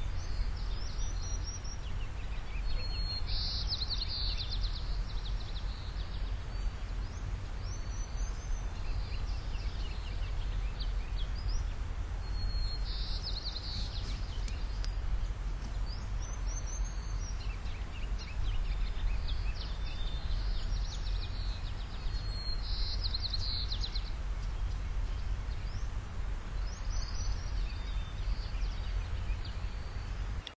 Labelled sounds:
Ruby-crowned Kinglet (Corthylio calendula)
- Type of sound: song